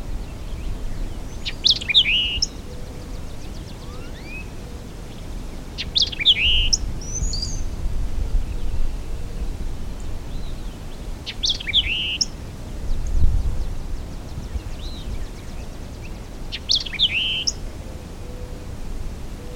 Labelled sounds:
White-eyed Vireo (Vireo griseus)
- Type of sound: song